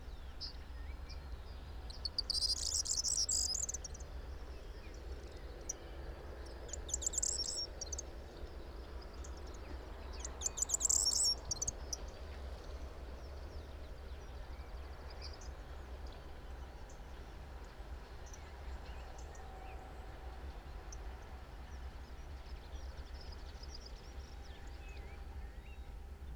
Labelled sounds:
Corn Bunting (Emberiza calandra)
- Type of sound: song
- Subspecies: calandra
- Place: Ryedale District (near East Lutton), North Yorkshire, England, United Kingdom
- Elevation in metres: 100
- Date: 2022-04-15 08:58